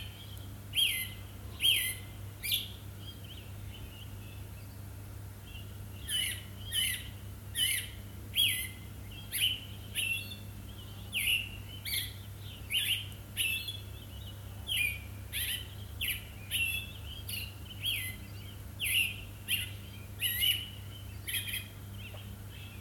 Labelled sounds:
Austral Thrush (Turdus falcklandii)
- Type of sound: song